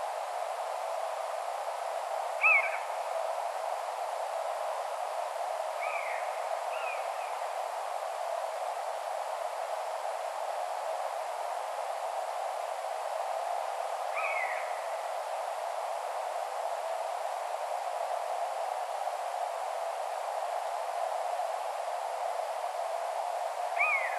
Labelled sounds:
Common Buzzard (Buteo buteo)